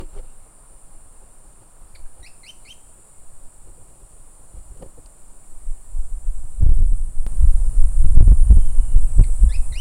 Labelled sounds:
Pearly-vented Tody-Tyrant (Hemitriccus margaritaceiventer)
- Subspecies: impiger
- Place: Santuario de Flora y Fauna Los Flamencos, La Guajira, Colombia
- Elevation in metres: 10
- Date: 2022-03-11 11:30